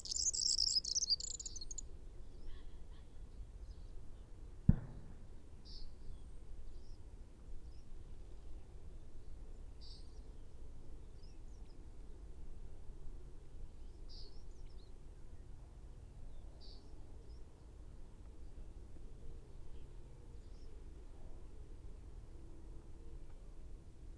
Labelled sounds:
Corn Bunting (Emberiza calandra)
- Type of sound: song